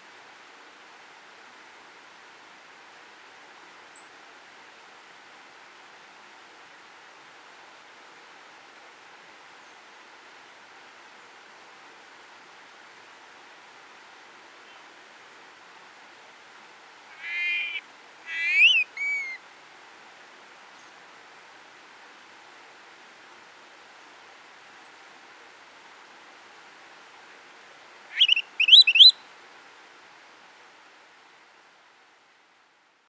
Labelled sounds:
Helmeted Manakin (Antilophia galeata)
- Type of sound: song